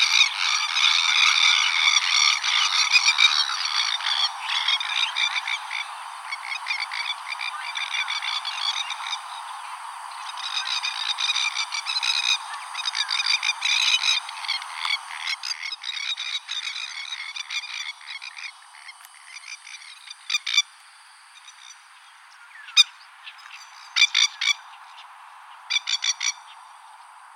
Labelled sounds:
Masked Lapwing (Vanellus miles)